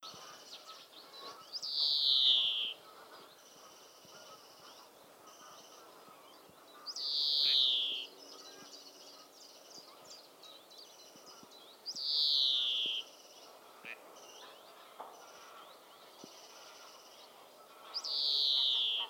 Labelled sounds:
European Greenfinch (Chloris chloris)
- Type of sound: song
- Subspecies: chloris
- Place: Lexmond, Vijfheerenlanden, Zuid-Holland, Netherlands
- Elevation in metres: 0
- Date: 2020-04-19 08:50